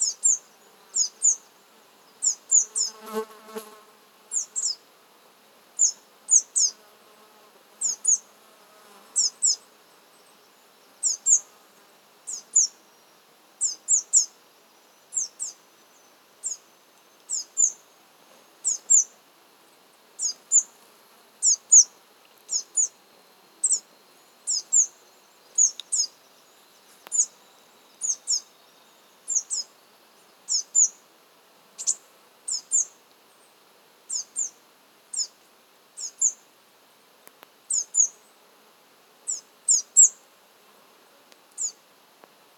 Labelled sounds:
Coal Tit (Periparus ater)
- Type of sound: call